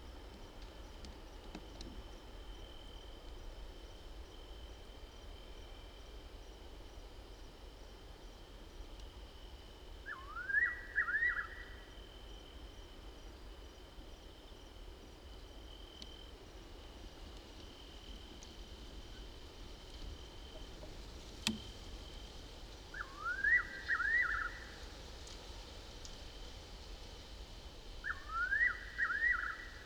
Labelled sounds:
Fiery-necked Nightjar (Caprimulgus pectoralis)
- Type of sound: song